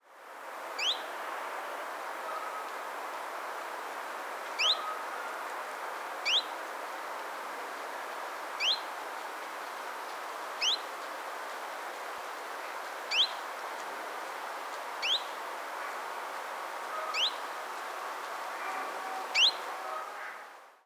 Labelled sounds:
Common Chiffchaff (Phylloscopus collybita)
- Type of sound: call
- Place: Vartiokylänlahti, Helsinki, Uusimaa, Finland
- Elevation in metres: 0
- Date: 2021-09-24 13:50